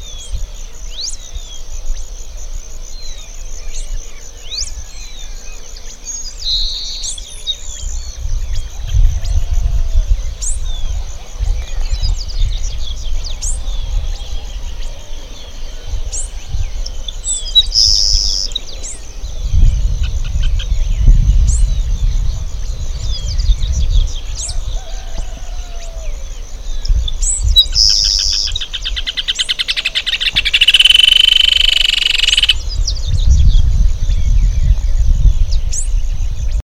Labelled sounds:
Rufous Hornero (Furnarius rufus)
- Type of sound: song